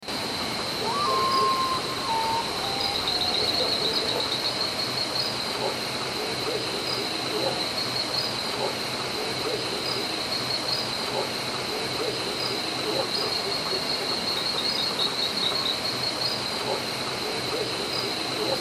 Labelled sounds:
Common Potoo (Nyctibius griseus)
- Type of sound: song
- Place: Viçosa, Minas Gerais, Brazil
- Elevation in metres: 800
- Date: 2012-10-29 22:30